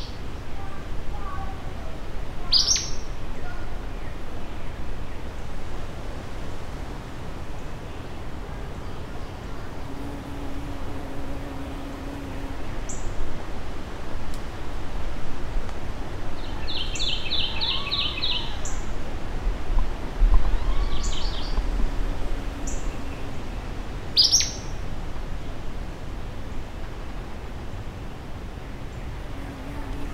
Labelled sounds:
Acadian Flycatcher (Empidonax virescens)
- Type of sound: song